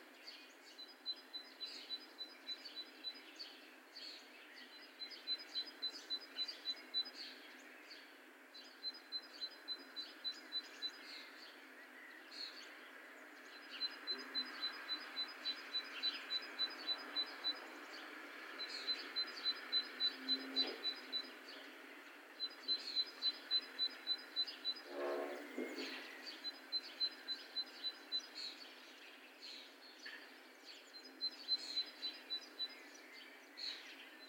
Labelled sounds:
Great Tit (Parus major)
- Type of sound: song